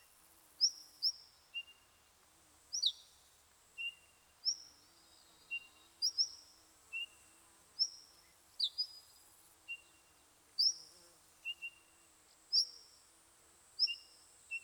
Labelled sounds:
Ortolan Bunting (Emberiza hortulana)
- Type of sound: call
- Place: Latrás, Caldearenas, Huesca, Aragón, Spain
- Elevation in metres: 750
- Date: 2017-06-11 09:30